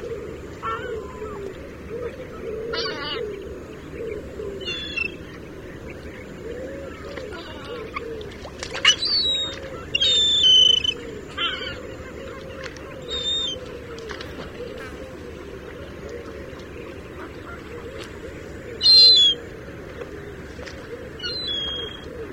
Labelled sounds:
Yellow-legged Gull (Larus michahellis)
- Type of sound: call